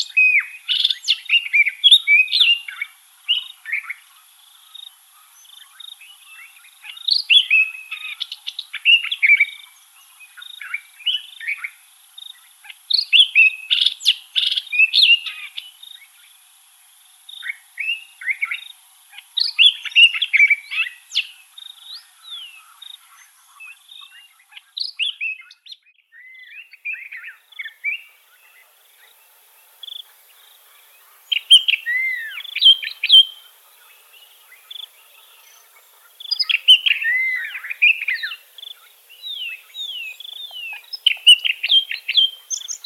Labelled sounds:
White-throated Robin-Chat (Cossypha humeralis)
- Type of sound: song